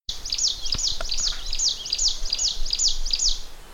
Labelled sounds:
Chinese Leaf Warbler (Phylloscopus yunnanensis)
- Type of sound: song
- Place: Beijing, Beijing Shi, China
- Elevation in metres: 1700
- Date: 2018-06-02 12:00